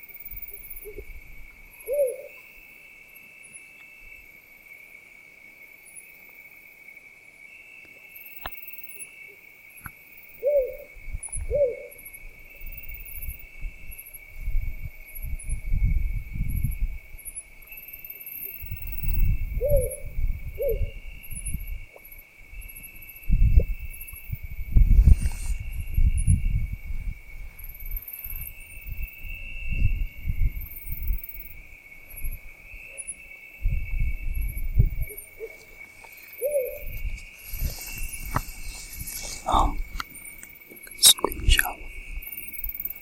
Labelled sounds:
Rufous-banded Owl (Strix albitarsis)
- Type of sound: call